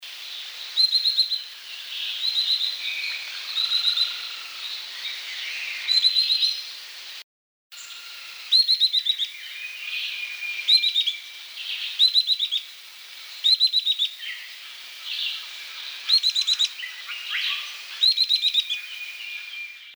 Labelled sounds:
Scaled Antbird (Drymophila squamata)
- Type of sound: ST3 descending trill, ST5 slow trill
- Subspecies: stictocorypha
- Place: Ubatuba, SP. Folha Seca, Brazil
- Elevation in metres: 30
- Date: 1996-09-15 07:00
- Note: Coastal humid forest. Two cuts, first with constant pitch, second with falling pitch